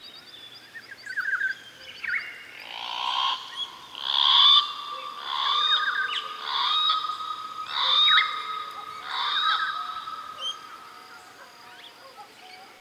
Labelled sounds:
Channel-billed Cuckoo (Scythrops novaehollandiae)
- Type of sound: song
- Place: Mount Carbine, Queensland, Australia
- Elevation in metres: 360
- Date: 2013-11-08 10:30